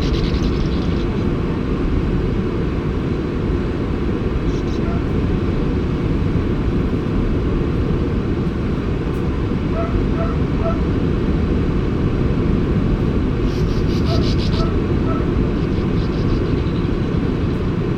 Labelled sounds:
Sand Martin (Riparia riparia)